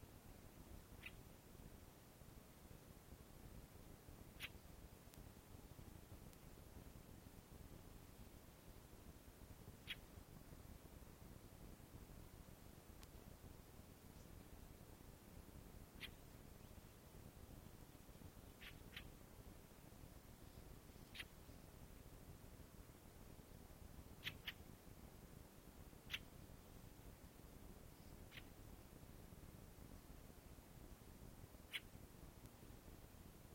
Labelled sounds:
European Roller (Coracias garrulus)
- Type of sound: call